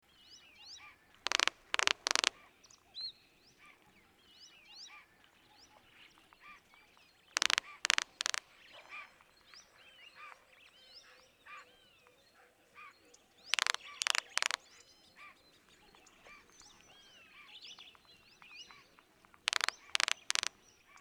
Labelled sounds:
Flappet Lark (Mirafra rufocinnamomea)
- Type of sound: wing noise
- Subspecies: torrida
- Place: Gambela, Dembidolo Road, Ethiopia
- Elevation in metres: 550
- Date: 2014-12-15 08:30
- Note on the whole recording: wing noise during a prolonged flight display of a bird flying in a large circle over brushy thornscrub with some grassy clearings